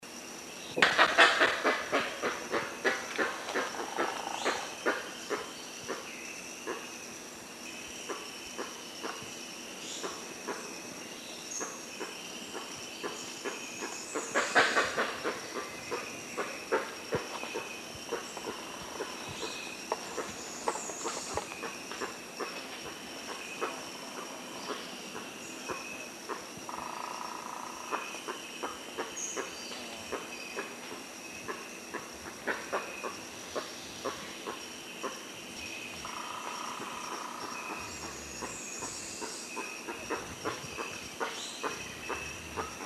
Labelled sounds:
Rusty-margined Guan (Penelope superciliaris)
- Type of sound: alarm call, call
- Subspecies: alagoensis
- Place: Estação Ecológica de Murici, Murici, Alagoas, Brazil
- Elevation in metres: 580
- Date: 2007-04-17 5:50
- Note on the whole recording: DCB 576-3